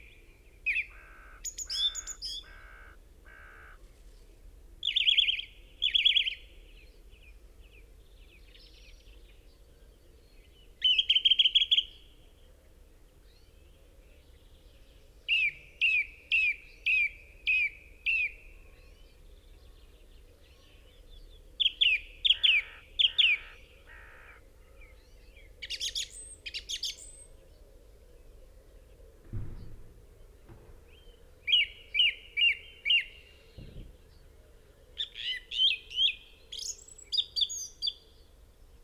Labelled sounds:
Song Thrush (Turdus philomelos)
- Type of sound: song